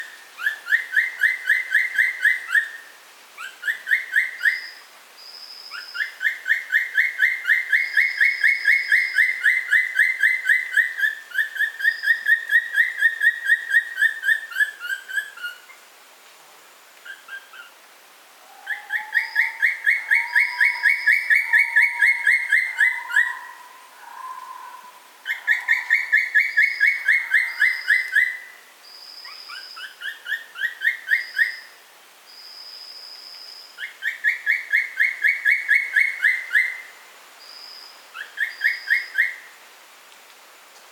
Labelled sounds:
Buff-throated Woodcreeper (Xiphorhynchus guttatus)
- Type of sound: song
- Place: Brownsweg, Brokopondo, Suriname
- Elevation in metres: 480
- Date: 2019-02-25 00:00